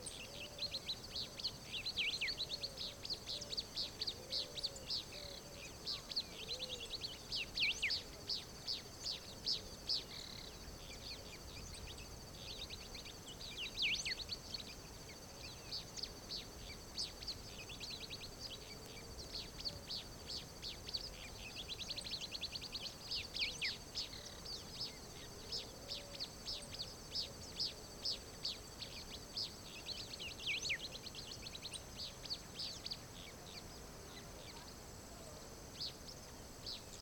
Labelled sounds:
Pale-breasted Spinetail (Synallaxis albescens)
- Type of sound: call, song
- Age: adult
- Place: Cañada de las Ovejas, Colón, Entre Ríos, Argentina
- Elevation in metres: 30
- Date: 2022-10-10 16:30